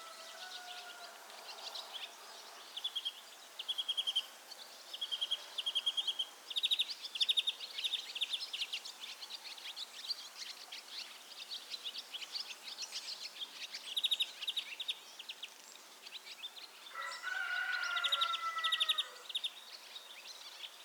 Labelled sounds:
European Greenfinch (Chloris chloris)
- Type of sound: song